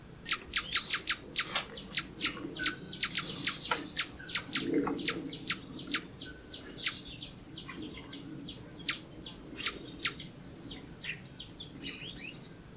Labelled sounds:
Saw-billed Hermit (Ramphodon naevius)
- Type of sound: song
- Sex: male
- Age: adult
- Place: Folha Seca, Ubatuba, São Paulo, Brazil
- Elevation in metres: 120
- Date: 2021-09-26 14:34